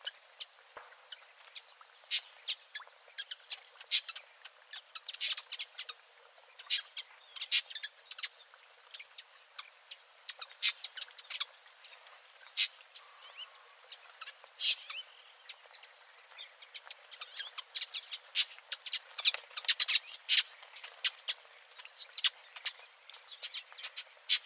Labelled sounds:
Black-headed Weaver (Ploceus melanocephalus)